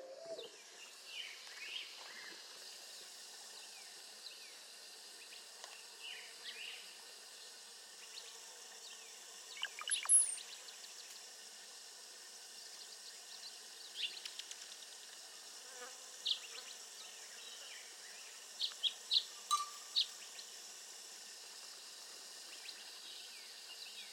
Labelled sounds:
Brown-headed Cowbird (Molothrus ater)